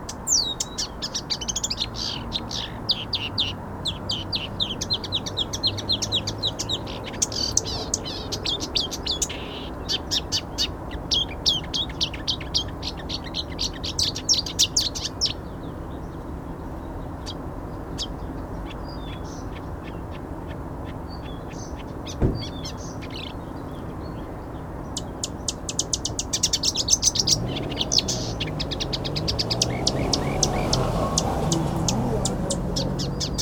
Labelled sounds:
Marsh Warbler (Acrocephalus palustris)
- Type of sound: song